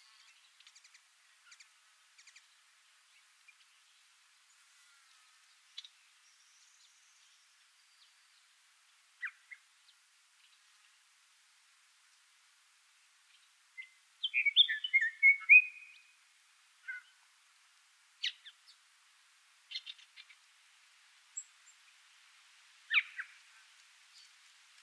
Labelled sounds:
Scott's Oriole (Icterus parisorum)
- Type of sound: song